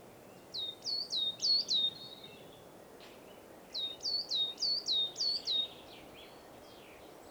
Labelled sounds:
Coal Tit (Periparus ater)
- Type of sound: song
- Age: adult
- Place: Gmina Czernichów (near Wilkowice), Powiat bielski, Województwo Śląskie, Poland
- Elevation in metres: 900
- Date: 2023-04-22 19:25
- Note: Coniferous forest in low mountains. Very close to mountain hut. Bird calling from a spruce top. No edit